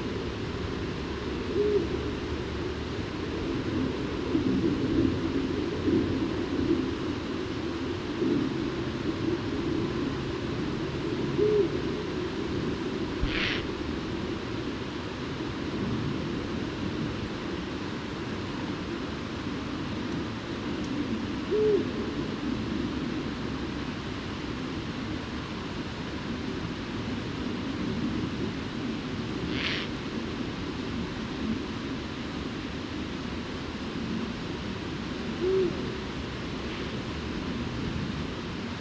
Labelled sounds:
Eurasian Eagle-Owl (Bubo bubo)